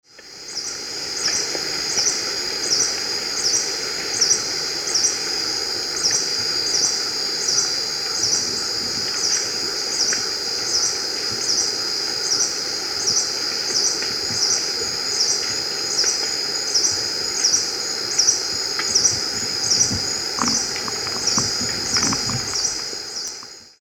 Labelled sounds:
Great-billed Hermit (Phaethornis malaris)
- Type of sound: song
- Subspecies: moorei
- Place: Napo: Campococha area, Ecuador
- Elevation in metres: 640
- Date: 1995-09-29 09:45